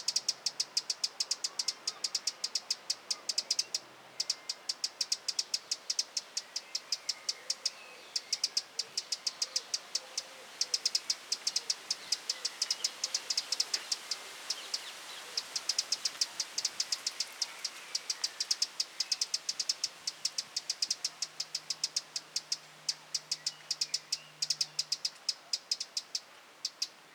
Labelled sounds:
Eurasian Wren (Troglodytes troglodytes)
- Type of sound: call